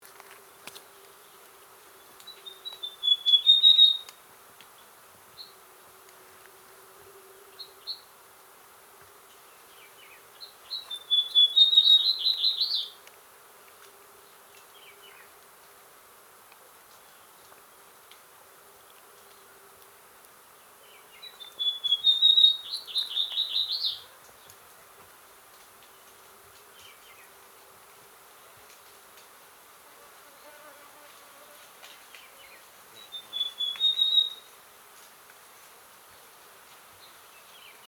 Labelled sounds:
Grey-and-gold Warbler (Myiothlypis fraseri)
- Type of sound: duet, song
- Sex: female, male
- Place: Colibri Trail, Rio Ayampe Reserve, Manabí Province, Ecuador
- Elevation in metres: 30
- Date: 2022-02-26 10:00
- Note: About 10m away in understory of forest